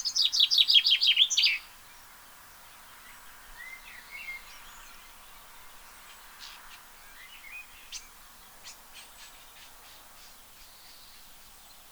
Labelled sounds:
Common Chaffinch (Fringilla coelebs)
- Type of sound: song